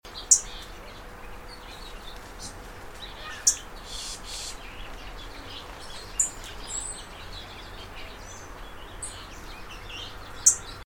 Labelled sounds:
Orange-crowned Warbler (Leiothlypis celata)
- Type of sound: call
- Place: Swan Lake, Victoria, Vancouver Island, BC, Canada
- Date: 2012-07-11 09:50